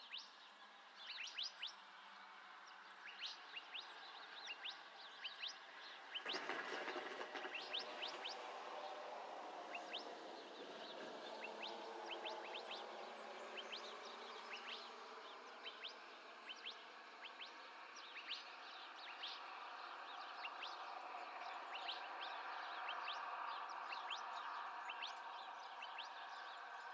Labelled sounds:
Curve-billed Thrasher (Toxostoma curvirostre)
- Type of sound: call